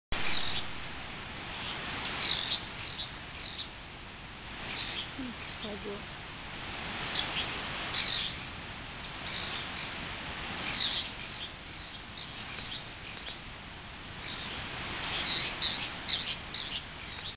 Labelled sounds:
Crested Ant Tanager (Habia cristata)
- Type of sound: alerta
- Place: DMI Agualinda, Apia, Risaralda, Colombia
- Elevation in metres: 1700
- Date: 2011-06-12